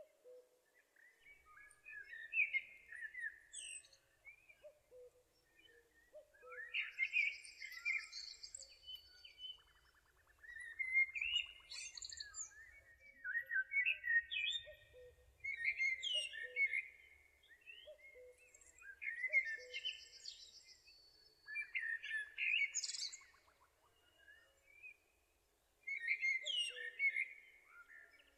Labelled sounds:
Common Blackbird (Turdus merula)
- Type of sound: dusk song